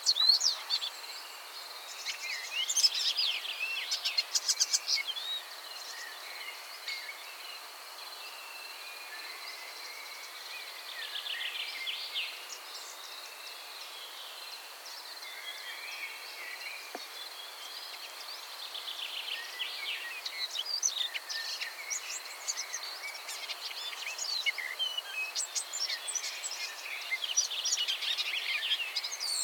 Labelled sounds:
Icterine Warbler (Hippolais icterina)
- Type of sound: song